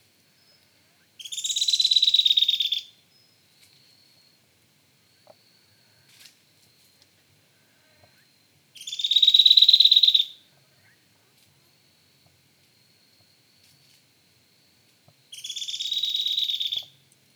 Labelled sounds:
Scalloped Antbird (Myrmoderus ruficauda)
- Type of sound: song